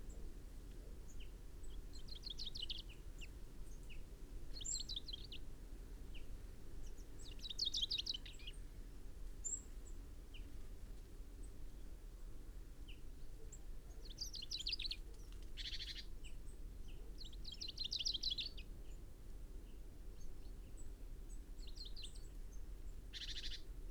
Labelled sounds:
Common Chaffinch (Fringilla coelebs)